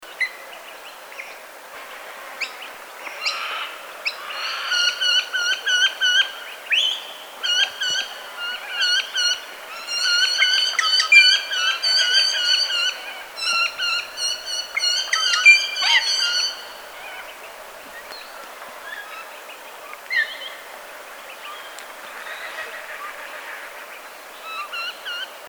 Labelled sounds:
Crimson Rosella (Platycercus elegans)
- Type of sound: call
- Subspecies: flaveolus
- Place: Lake Hattah, Hattah-Kulkyne National Park, Victoria, Australia
- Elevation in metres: 50
- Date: 2015-10-20 15:34
- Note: "Yellow Rosella"